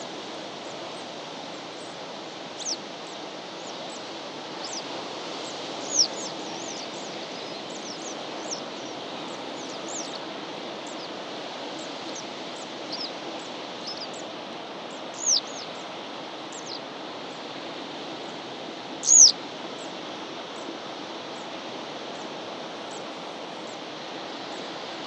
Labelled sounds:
Western Yellow Wagtail (Motacilla flava)
- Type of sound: call